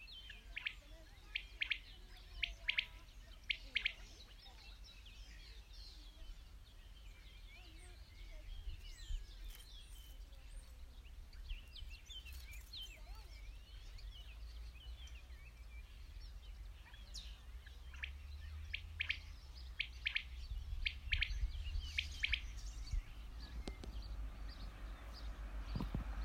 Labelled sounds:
Common Quail (Coturnix coturnix)
- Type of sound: song